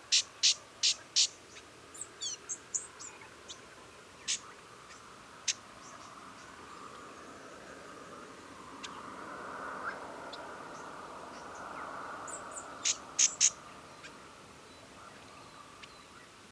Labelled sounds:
Brown Thornbill (Acanthiza pusilla)
- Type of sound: call